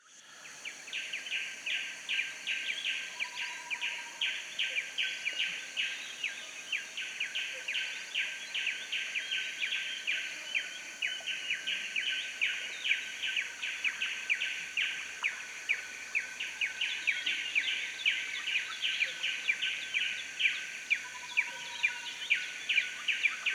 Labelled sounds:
Pin-striped Tit-Babbler (Mixornis gularis)
- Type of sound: song
- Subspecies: connectens
- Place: Ulu Muda, Kedah (nr Earth Lodge), Malaysia
- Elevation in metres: 120
- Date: 2018-03-22 08:00